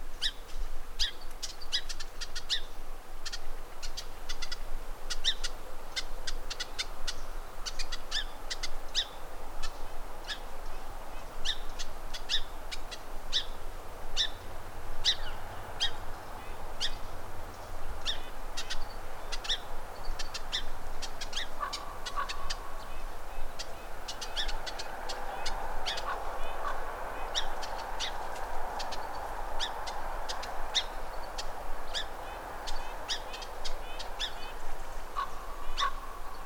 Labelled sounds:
Song Sparrow (Melospiza melodia)
- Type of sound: Recorded on a Marantz PMD661 recorder using a Sennheiser ME66 microphone. playback-used:no